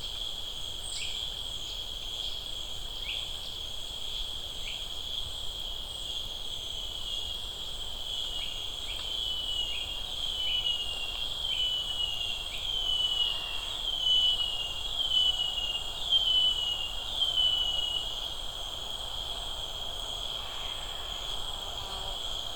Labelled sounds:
Brown-headed Greenlet (Hylophilus brunneiceps)
- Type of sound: song